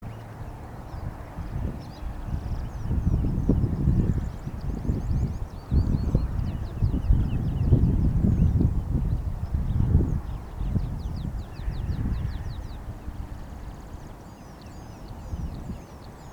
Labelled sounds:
Red-throated Pipit (Anthus cervinus)
- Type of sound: song
- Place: Noyabrsk, Gorod Noyabr'sk, Yamalo-Nenetskiy, Russian Federation
- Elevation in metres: 90
- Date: 2018-05-31 05:00